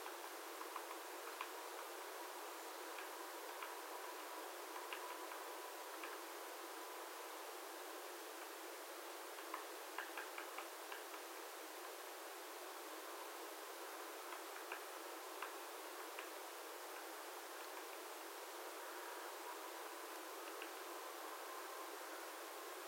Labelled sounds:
Great Spotted Woodpecker (Dendrocopos major)
- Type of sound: drumming